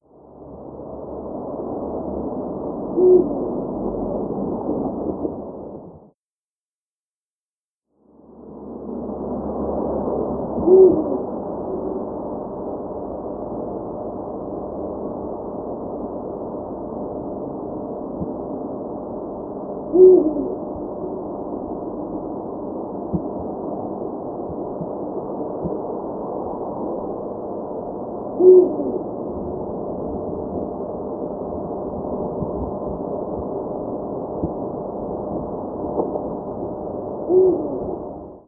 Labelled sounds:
Eurasian Eagle-Owl (Bubo bubo)
- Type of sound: song
- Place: Grezzana, Verona, Veneto, Italy
- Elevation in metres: 480
- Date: 2012-03-04 18:00